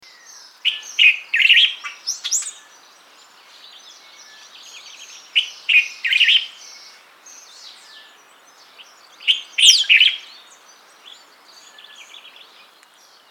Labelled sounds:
Cape Bulbul (Pycnonotus capensis)
- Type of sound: song
- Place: Cape Saint Francis Resort area, Western District, Eastern Cape, South Africa
- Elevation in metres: 10
- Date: 2019-11-15 05:10